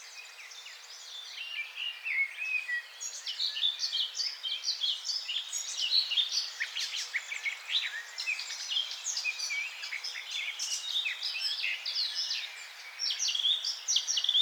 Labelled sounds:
Eurasian Blackcap (Sylvia atricapilla)
- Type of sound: song
- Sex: male
- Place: Landkreis Vorpommern-Greifswald (near Behrenhoff), Mecklenburg-Vorpommern, Germany
- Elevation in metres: 40
- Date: 2021-04-18 11:45
- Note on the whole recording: Bird was singing in a linden tree, about 5m over ground; Tascam DR-100 MKiii + 40cm parabolic mic; wav: 48kHz 24bit; 2m41s; mp3: 320kbps; HP 1000Hz 24dB; 2m41s